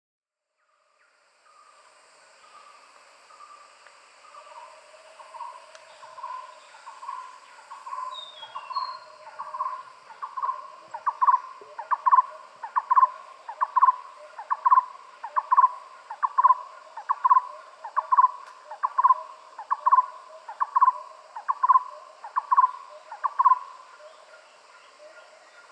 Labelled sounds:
Black-browed Barbet (Psilopogon oorti)
- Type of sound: song
- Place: Base of Old road to Fraser's Hill. The Gap, Pahang, Malaysia
- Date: 2014-05-27 08:45